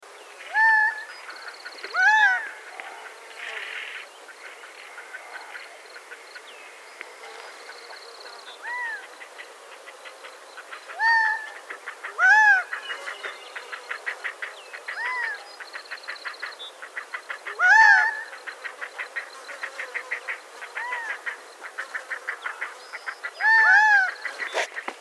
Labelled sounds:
Gambel's Quail (Callipepla gambelii)
- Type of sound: call, song
- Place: McElmo Creek, Montezuma Co., Colorado, United States
- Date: 2007-05-28 13:00
- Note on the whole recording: quiet clucking calls also from this species